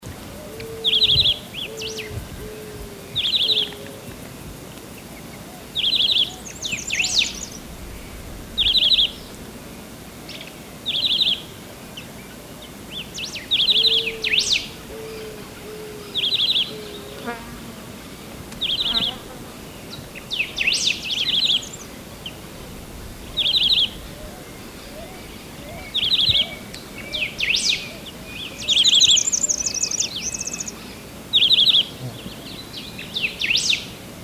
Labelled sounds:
Many-colored Chaco Finch (Saltatricula multicolor)
- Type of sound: song
- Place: Santiago del Estero: Caña Seca, 12 km N Destacamento Aybal, PN Copo, Argentina
- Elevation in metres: 160
- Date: 2021-11-12 17:34